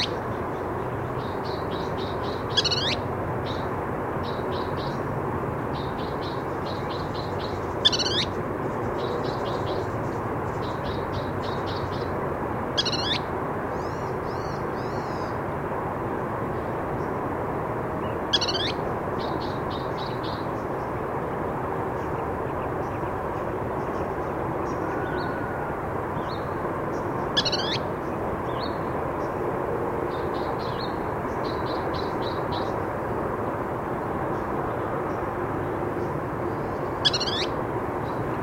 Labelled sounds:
Thick-billed Kingbird (Tyrannus crassirostris)
- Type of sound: call